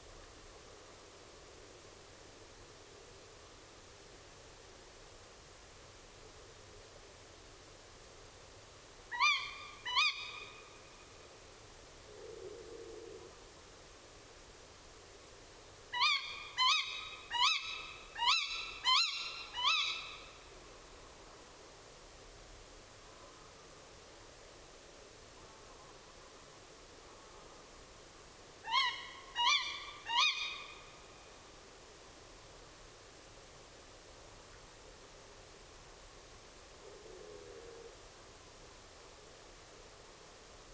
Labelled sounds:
Tawny Owl (Strix aluco)
- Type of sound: duet